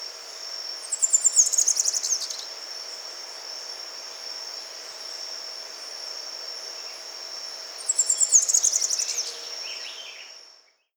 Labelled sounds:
Scaled Piculet (Picumnus squamulatus)
- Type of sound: song
- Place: Santa Marta, Magdalena, Colombia
- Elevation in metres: 1300
- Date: 2018-12-01 15:00